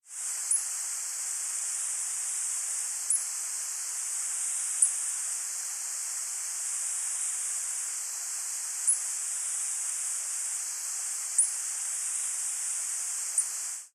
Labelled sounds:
Blue-and-black Tanager (Tangara vassorii)
- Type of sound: call
- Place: Páramo del Batallon, Tachira, Venezuela
- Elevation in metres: 2700
- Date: 1996-12-18 09:00
- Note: ID certainty 100%. (Archiv. tape 49 side A track 13 seq. A)